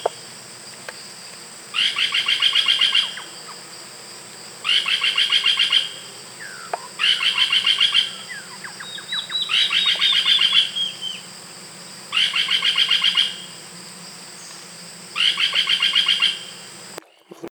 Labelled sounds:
Para Foliage-gleaner (Automolus paraensis)